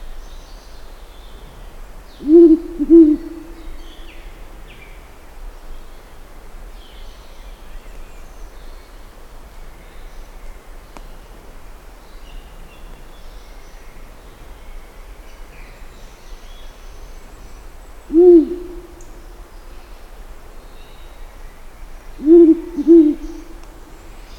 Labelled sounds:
Ural Owl (Strix uralensis)
- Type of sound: song